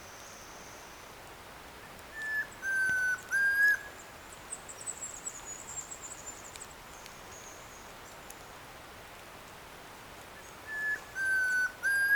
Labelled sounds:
Chestnut-crowned Antpitta (Grallaria ruficapilla)
- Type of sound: song